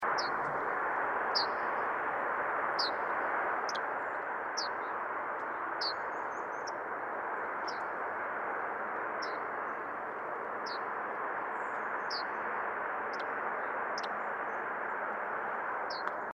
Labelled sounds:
Yellowhammer (Emberiza citrinella)
- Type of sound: call
- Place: Thames Path, Rainham, Essex, United Kingdom
- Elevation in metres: 0
- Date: 2016-12-18 09:00